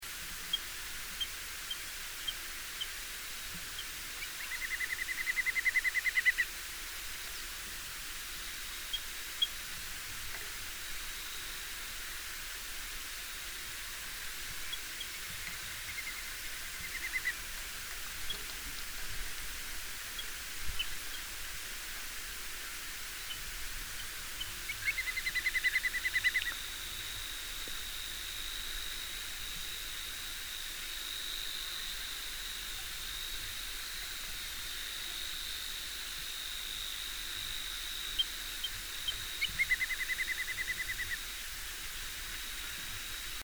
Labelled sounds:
Little Grebe (Tachybaptus ruficollis)
- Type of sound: call/flight song
- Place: Mining subsidence by village Szczecin (zapadlisko kopalniane koło wsi Szczecin), Poland
- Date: 2012-06-14 23:59
- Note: call in the flight. Probable function of song in the wandering for nesting places